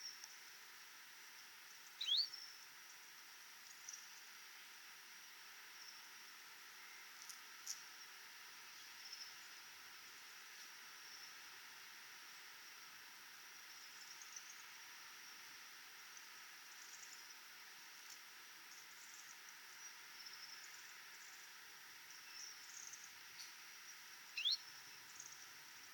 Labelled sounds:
Common Rosefinch (Carpodacus erythrinus)